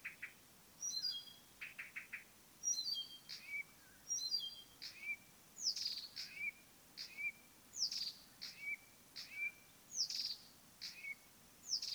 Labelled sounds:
Blyth's Reed Warbler (Acrocephalus dumetorum)
- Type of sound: song